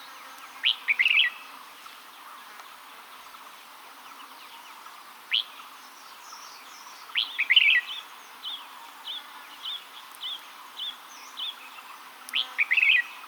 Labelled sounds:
Red-whiskered Bulbul (Pycnonotus jocosus)
- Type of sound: song